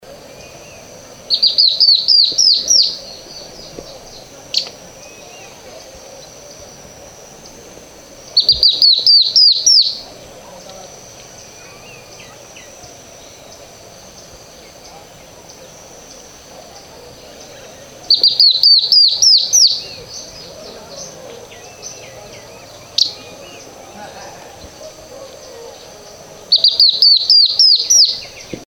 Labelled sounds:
Black-throated Antbird (Myrmophylax atrothorax)
- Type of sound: song
- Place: Bosque Chagra I / Comunidad Guacamayo - Araracuara ; Solano, Caqueta, Colombia
- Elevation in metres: 130
- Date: 2022-02-15 06:30